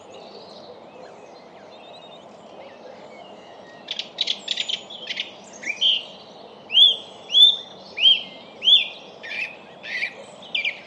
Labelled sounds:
Song Thrush (Turdus philomelos)
- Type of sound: song